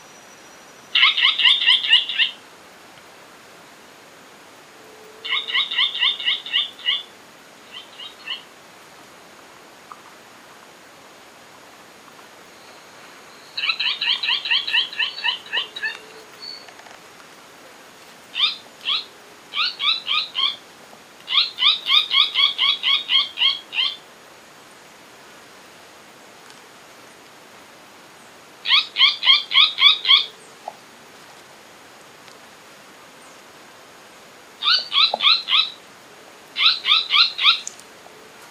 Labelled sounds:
Pale-bellied Tyrant-Manakin (Neopelma pallescens)
- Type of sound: song
- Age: adult
- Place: Silvânia, Goiás, Floresta Nacional de Silvânia., Brazil
- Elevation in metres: 950
- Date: 2022-03-11 10:25